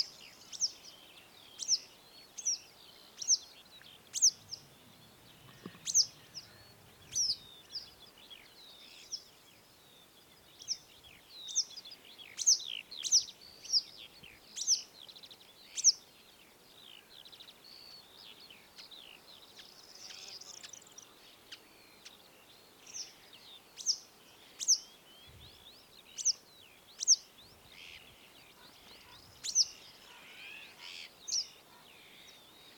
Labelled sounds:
Western Yellow Wagtail (Motacilla flava)
- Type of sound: alarm call